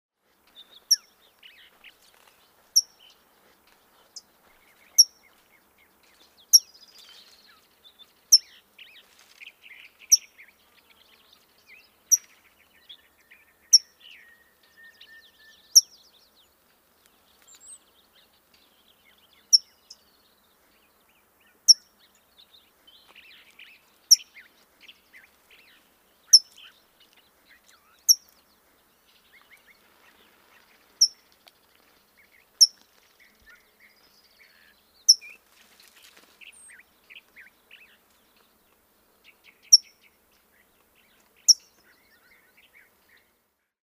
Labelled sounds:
California Towhee (Melozone crissalis)
- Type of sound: call
- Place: Monument Rd and nearby trails, Tijuana River Valley, San Diego, California, United States
- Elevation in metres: 10
- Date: 2019-06-26 09:32